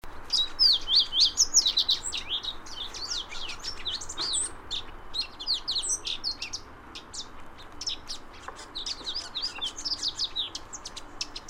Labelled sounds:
Sooty Fox Sparrow (Passerella unalaschcensis)
- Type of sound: call, song
- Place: Swan Lake, Victoria, Vancouver Island, BC, Canada
- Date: 2012-09-27 09:32